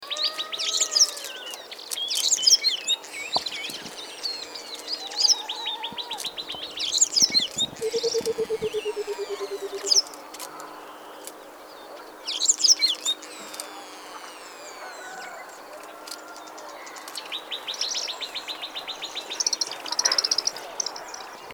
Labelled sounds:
Cuckoo-finch (Anomalospiza imberbis)
- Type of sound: flight call, song
- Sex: male
- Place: Malawi, Lilongwe airport dambo, Central Region
- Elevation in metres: 1220
- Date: 2015-12-04 06:31
- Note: In an area of tall grasses or dried reeds with congregation of weavers or perhaps cuckoo-finches. The bird singing not seen well (only as it flew off) and thought to be Holub's Golden Weaver at the time (quite a number present)